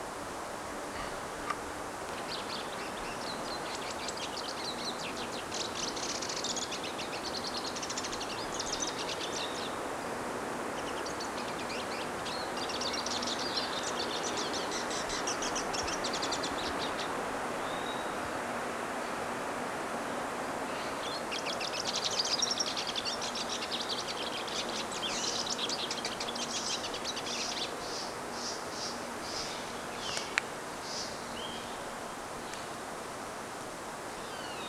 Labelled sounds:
Black-chinned Siskin (Spinus barbatus)
- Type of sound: song